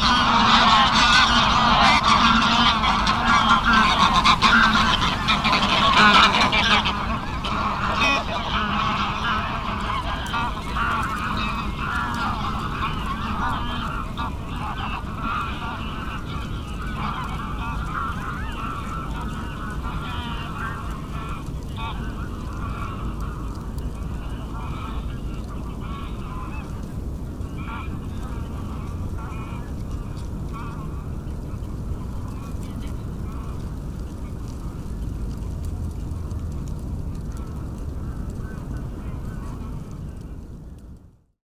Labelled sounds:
Greylag Goose (Anser anser)
- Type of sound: flight call